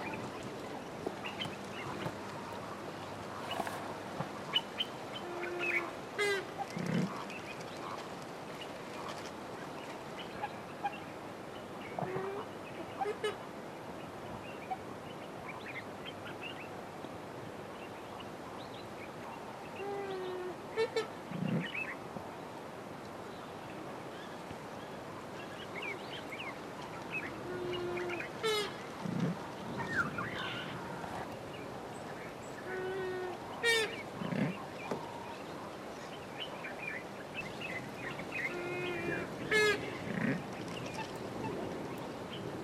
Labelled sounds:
African Swamphen (Porphyrio madagascariensis)
- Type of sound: call